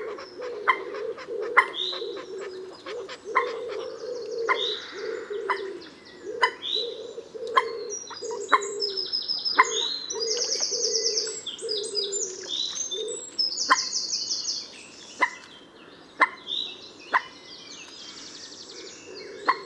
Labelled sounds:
Common Moorhen (Gallinula chloropus)
- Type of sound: call